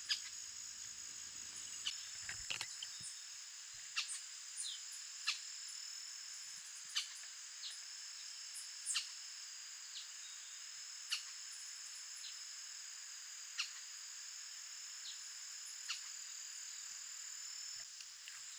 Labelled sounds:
Velasquez's Woodpecker (Melanerpes santacruzi)
- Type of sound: call